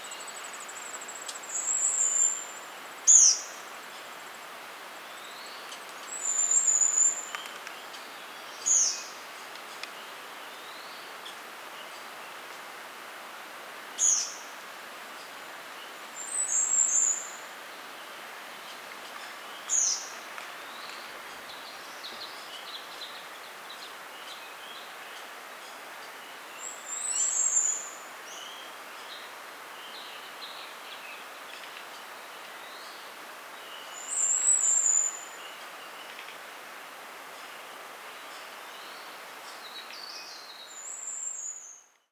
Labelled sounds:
Yellow-breasted Warbler (Phylloscopus montis)